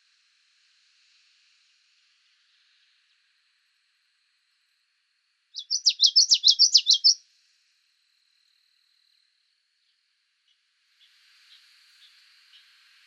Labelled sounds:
Common Yellowthroat (Geothlypis trichas)